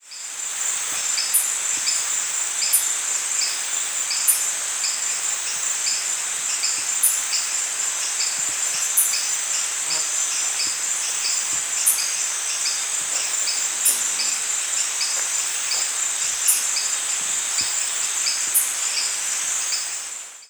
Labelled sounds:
Pectoral Sparrow (Arremon taciturnus)
- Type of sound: call
- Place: Roura, Montagne des Chevaux, French Guiana
- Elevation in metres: 110
- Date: 2020-04-02 18:30